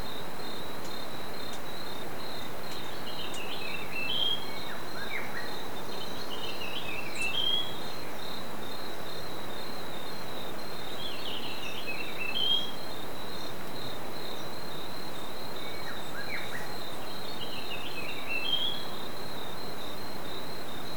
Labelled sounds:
Russet-crowned Warbler (Myiothlypis coronata)
- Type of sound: song